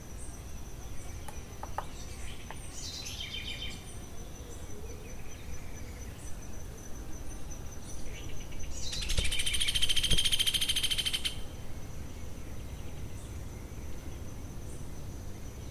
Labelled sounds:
Yellow-eared Woodpecker (Veniliornis maculifrons)
- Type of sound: drumming, song
- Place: Parque da Cidade, Niterói, Rio de Janeiro, Brazil
- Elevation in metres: 260
- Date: 2019-05-30 08:20